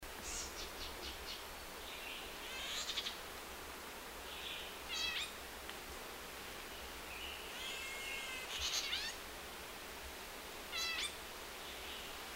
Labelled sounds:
Blue-headed Vireo (Vireo solitarius)
- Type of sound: song
- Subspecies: alticola
- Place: Schoolhouse Gap Trail, Great Smoky Mountains National Park, Tennessee, United States
- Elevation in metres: 500
- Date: 2012-06-13
- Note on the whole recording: after playback of XC103750